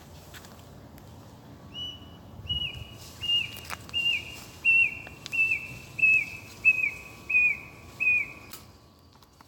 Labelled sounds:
Brush Cuckoo (Cacomantis variolosus)
- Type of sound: call
- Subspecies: variolosus
- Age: adult
- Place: Charles Darwin University, Darwin Municipality, Northern Territory, Australia
- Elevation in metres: 10
- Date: 2021-09-24 08:48
- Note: typical descending scale